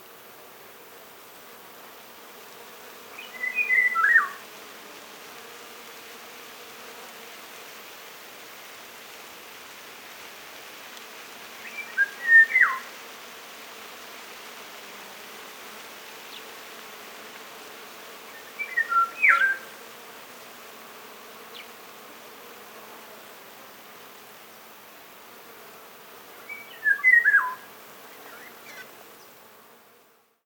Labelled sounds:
Eurasian Golden Oriole (Oriolus oriolus)
- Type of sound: song